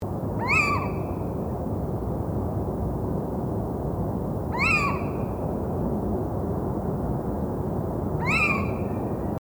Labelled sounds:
Little Owl (Athene noctua)
- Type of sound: call
- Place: Driel, Ausemsstraat (near Driel), Overbetuwe, Gelderland, Netherlands
- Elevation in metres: 10
- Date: 2021-04-08 05:00